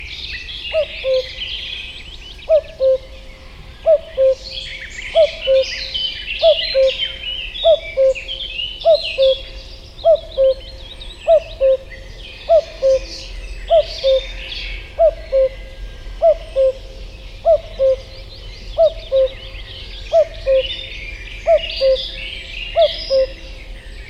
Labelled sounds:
Common Cuckoo (Cuculus canorus)
- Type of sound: song
- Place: Koffsan, Trögden, Enköping, Uppland, Sweden
- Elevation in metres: 20
- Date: 2018-05-22 06:59
- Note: SNR 32dB(ISO/ITU)